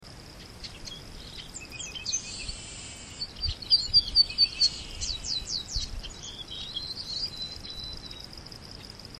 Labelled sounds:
Chestnut-capped Blackbird (Chrysomus ruficapillus)
- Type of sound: call, song
- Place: Trilha do Talha-Mar, PARNA Lagoa do Peixe, Tavares, Rio Grande do Sul, Brazil
- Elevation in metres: 0
- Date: 2011-09-21 15:00
- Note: Flock in bulrush patch in depression near dunes